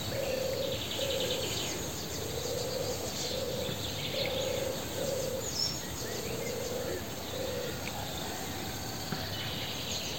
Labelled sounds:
European Turtle Dove (Streptopelia turtur)
- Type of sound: song
- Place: Cuenca Alta del Manzanares (near Soto del Real), Madrid, Comunidad de Madrid, Spain
- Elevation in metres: 1100
- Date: 2020-05-22 8:29